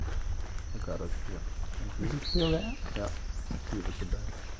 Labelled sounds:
Euler's Flycatcher (Lathrotriccus euleri)
- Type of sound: song
- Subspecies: bolivianus
- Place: Ridge south of Miazi, Nangaritza, Zamora-Chinchipe, Ecuador
- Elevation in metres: 1100
- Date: 2020-02-01 10:37